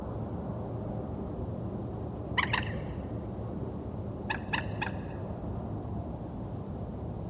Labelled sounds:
Common Moorhen (Gallinula chloropus)
- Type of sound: call, nocturnal flight call
- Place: Driel, Overbetuwe, Gelderland, Netherlands
- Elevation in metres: 10
- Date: 2020-03-18 02:30